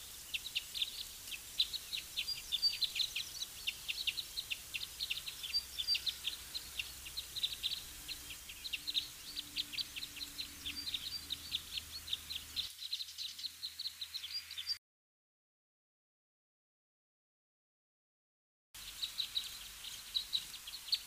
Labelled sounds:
Red Crossbill (Loxia curvirostra)